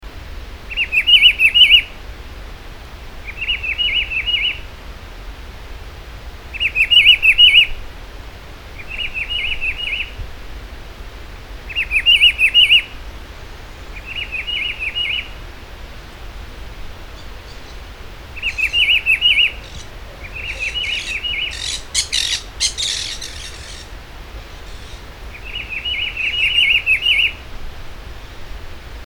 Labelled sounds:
Rufous-browed Peppershrike (Cyclarhis gujanensis)
- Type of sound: song
- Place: Rio Carreiro, Serafina Corrêa, Rio Grande do Sul, Brazil
- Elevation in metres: 450
- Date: 2009-09-16